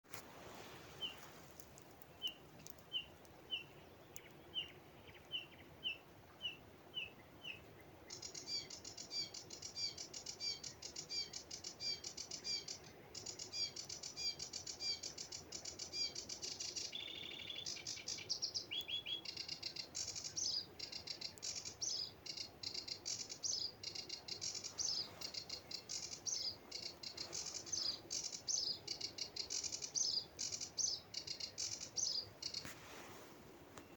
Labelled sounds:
Sedge Warbler (Acrocephalus schoenobaenus)
- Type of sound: song
- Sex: male
- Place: Nyköping--Kilaån, Sweden
- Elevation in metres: 10
- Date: 2023-06-04 23:45